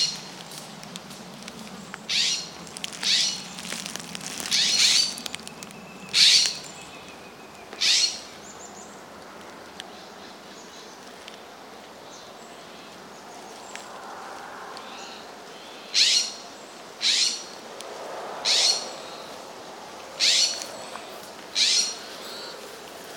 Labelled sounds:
California Scrub Jay (Aphelocoma californica)
- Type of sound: alarm call